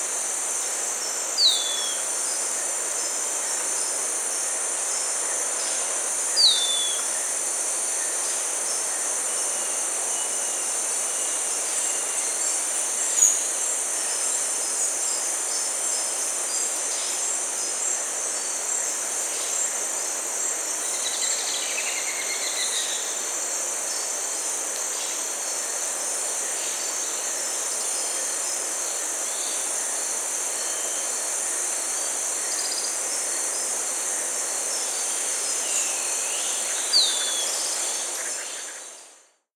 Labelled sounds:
Golden-faced Tyrannulet (Zimmerius chrysops)
- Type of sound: call
- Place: Rio Claro, Doradal, Antioquia, Colombia
- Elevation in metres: 400
- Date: 2020-03-13 17:00